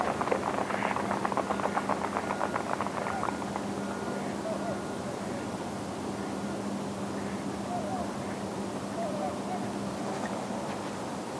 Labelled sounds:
Tundra Swan (Cygnus columbianus)
- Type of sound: call, flight call
- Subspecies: bewickii
- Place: Essen, Antwerpen, Vlaanderen, Belgium
- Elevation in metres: 20
- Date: 2020-12-08 09:00